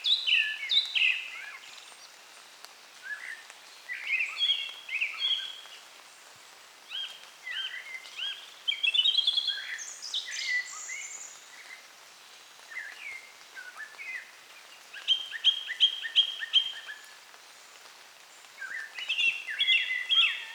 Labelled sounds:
Song Thrush (Turdus philomelos)
- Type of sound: song